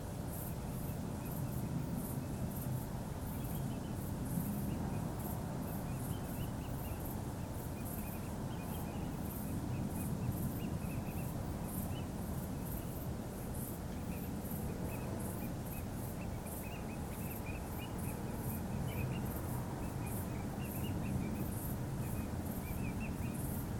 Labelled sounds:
Common Greenshank (Tringa nebularia)
- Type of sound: nocturnal flight call
- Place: Mouroux, Seine-et-Marne, Île-de-France, France
- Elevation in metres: 140
- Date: 2021-09-13 01:30